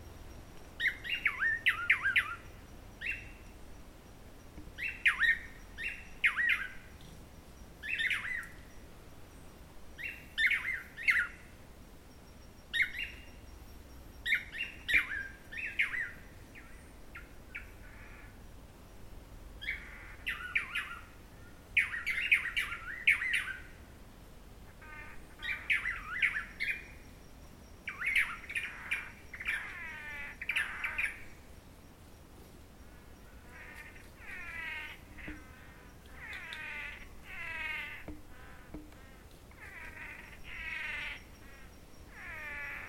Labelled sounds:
Blue Manakin (Chiroxiphia caudata)
- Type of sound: call
- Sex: male
- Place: Tijuca National Park - RJ, Brazil
- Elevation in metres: 500
- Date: 2016-05-21 10:00
- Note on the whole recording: Three males in second-growth forest